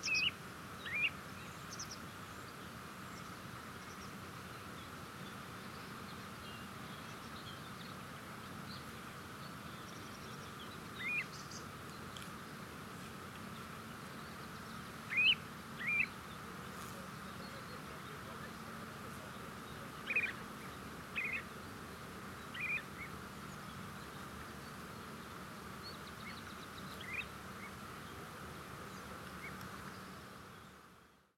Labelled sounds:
Common Ringed Plover (Charadrius hiaticula)
- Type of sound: call